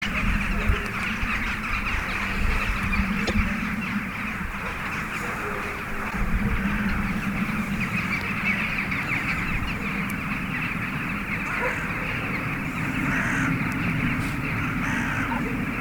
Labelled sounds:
Western Jackdaw (Coloeus monedula)
- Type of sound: flight call
- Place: Cheboksary, gorod Cheboksary, Chuvashskaya Respublika, Russian Federation
- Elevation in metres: 70
- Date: 2014-03-01 17:30